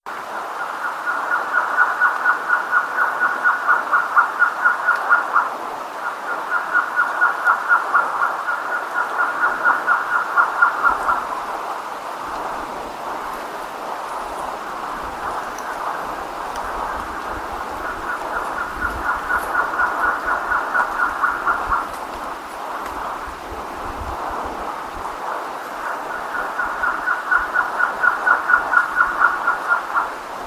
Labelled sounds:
Blue-crowned Trogon (Trogon curucui)
- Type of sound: song
- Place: Santo Antônio do Leverger, Santo Antônio do Leverger, Mato Grosso, Brazil
- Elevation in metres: 150
- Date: 2013-08-17 17:00